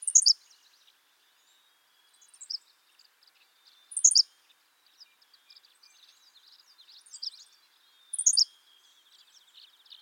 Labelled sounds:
Henslow's Sparrow (Centronyx henslowii)
- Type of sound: song